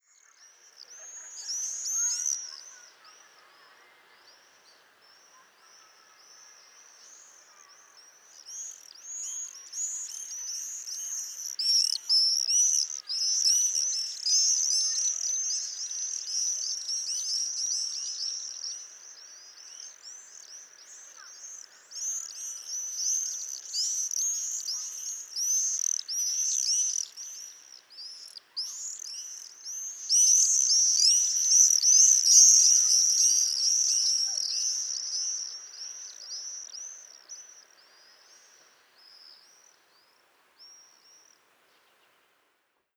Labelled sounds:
Common Swift (Apus apus)
- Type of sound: flight call
- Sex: female, male
- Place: Tartu, Tartu City, Tartu maakond, Estonia
- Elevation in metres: 70
- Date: 2021-07-17 19:30